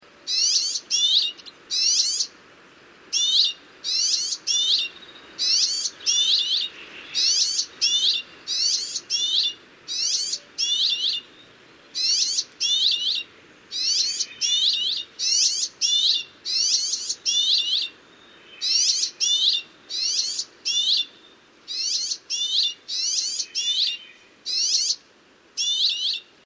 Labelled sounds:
Rock Sparrow (Petronia petronia)
- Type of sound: song
- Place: El Baix Llobregat (near Esparreguera), Barcelona, Catalunya, Spain
- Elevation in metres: 200
- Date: 2016-05-01 10:09